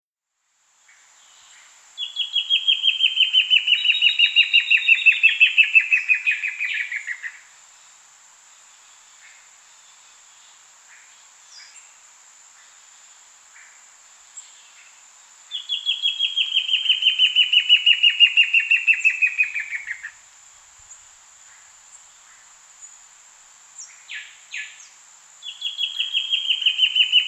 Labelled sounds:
Ash-breasted Antbird (Myrmoborus lugubris)
- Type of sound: song
- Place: Padre Island near Cumaceba lodge, Loreto, Peru
- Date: 2010-07-29 8:30